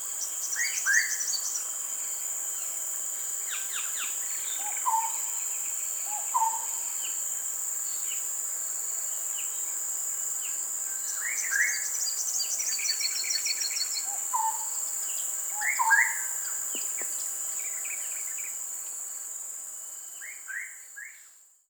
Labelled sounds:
Lineated Barbet (Psilopogon lineatus)